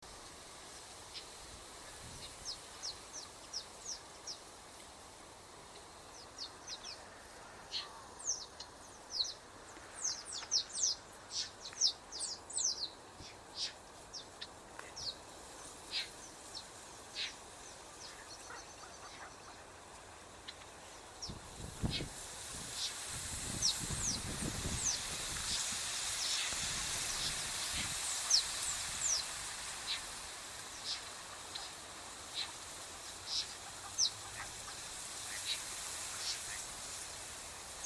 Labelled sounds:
Black-headed Weaver (Ploceus melanocephalus)
- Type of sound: call
- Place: Ludo (Quinta do Lago near Almancil), Loulé, Faro, Portugal
- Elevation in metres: 0
- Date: 2019-08-20 12:01